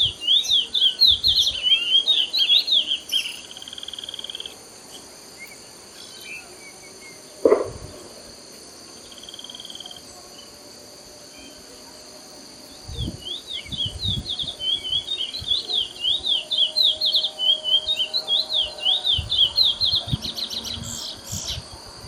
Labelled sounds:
Chestnut-bellied Seed Finch (Sporophila angolensis)
- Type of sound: song